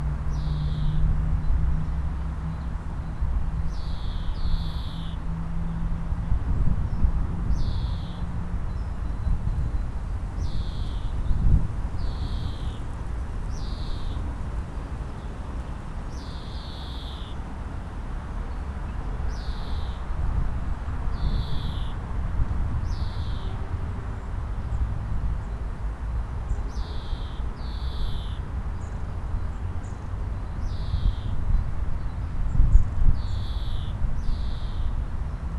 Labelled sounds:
European Greenfinch (Chloris chloris)
- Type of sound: song
- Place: Simferopol, Ukraine
- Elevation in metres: 260
- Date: 2019-04-15 10:00